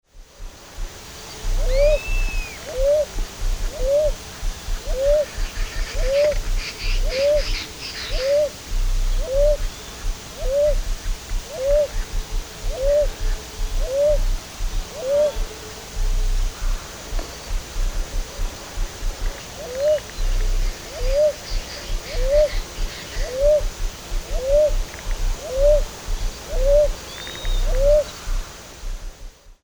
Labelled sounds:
Ecuadorian Ground Dove (Columbina buckleyi)
- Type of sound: song
- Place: Guayas: Manglares Churute Ecological Reserve, Ecuador
- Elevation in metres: 100
- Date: 1992-08-30